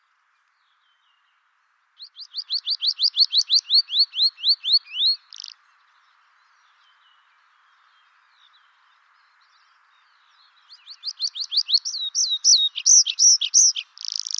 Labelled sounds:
Tree Pipit (Anthus trivialis)
- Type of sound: song
- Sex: male
- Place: Målselv, Troms, Norway
- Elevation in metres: 220
- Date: 2006-06-05 08:00